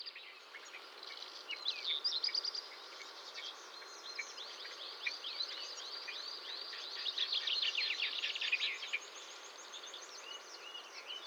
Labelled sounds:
Rock Partridge (Alectoris graeca)
- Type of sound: call, flight call, song
- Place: Le Reposoir, Haute-Savoie, Auvergne-Rhône-Alpes, France
- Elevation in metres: 1900
- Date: 2020-06-11 07:00